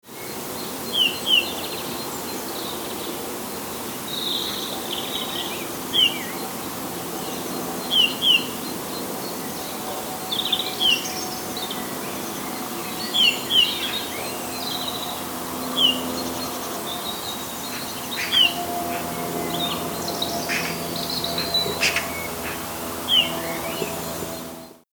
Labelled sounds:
Eurasian Bullfinch (Pyrrhula pyrrhula)
- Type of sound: call
- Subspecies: pileata
- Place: Send, Surrey, England, United Kingdom
- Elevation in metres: 25